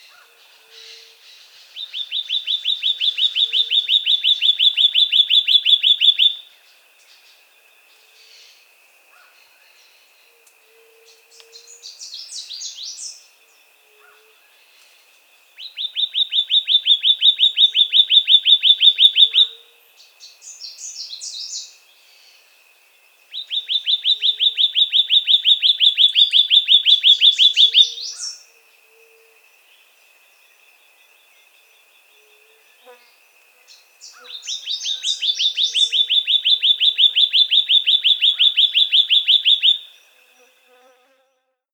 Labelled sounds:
Scrub Greenlet (Hylophilus flavipes)
- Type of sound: song
- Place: Mana Dulce, Cundinamarca, Colombia
- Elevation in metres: 380
- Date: 2020-05-26 08:00